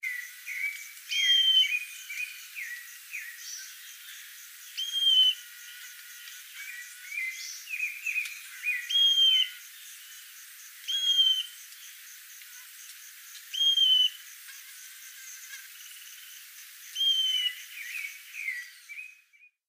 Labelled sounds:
Unicolored Antwren (Myrmotherula unicolor)
- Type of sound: song
- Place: Reserva Ecológica de Guapi Açu (REGUA), RJ, Brazil
- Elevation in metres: 30
- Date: 2015-10-31 15:20